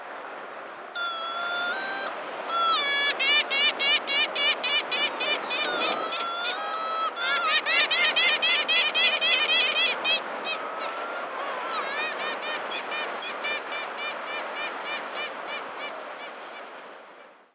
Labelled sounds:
Sooty Gull (Ichthyaetus hemprichii)
- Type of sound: call, song
- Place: East Khwar, Salalah, Oman
- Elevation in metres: 0
- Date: 2021-11-11 08:00